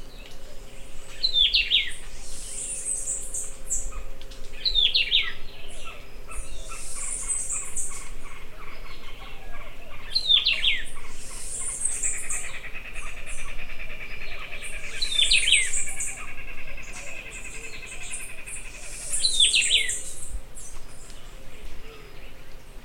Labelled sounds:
Puerto Rican Vireo (Vireo latimeri)
- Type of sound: song